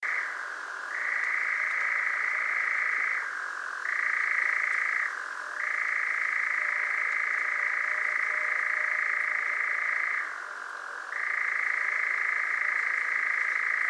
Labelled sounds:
European Nightjar (Caprimulgus europaeus)
- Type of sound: song
- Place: Haaksbergen, Berkelland, Gelderland, Netherlands
- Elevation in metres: 30
- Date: 2013-07-09 22:30